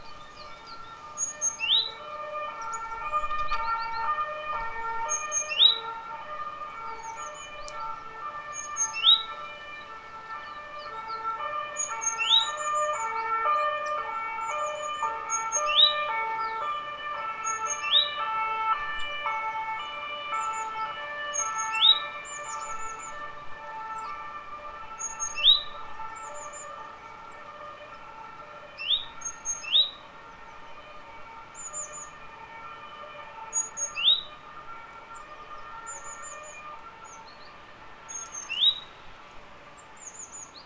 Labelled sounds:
Common Chiffchaff (Phylloscopus collybita)
- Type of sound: call
- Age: adult
- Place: Grand Poitiers, Vienne, Nouvelle-Aquitaine, France
- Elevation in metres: 110
- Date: 2020-01-21 17:30